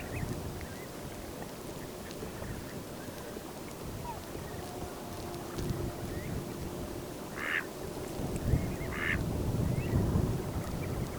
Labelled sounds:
Mallard (Anas platyrhynchos)
- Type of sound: call